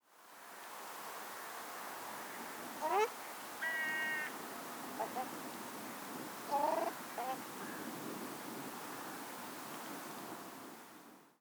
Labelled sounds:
Ruddy Shelduck (Tadorna ferruginea)
- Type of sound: call
- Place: Rankweil, Feldkirch District, Vorarlberg, Austria
- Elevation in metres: 420
- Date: 2021-11-14 14:00